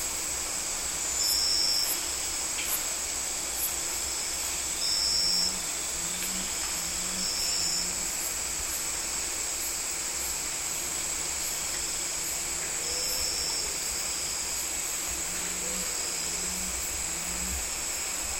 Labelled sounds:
Goliath Coucal (Centropus goliath)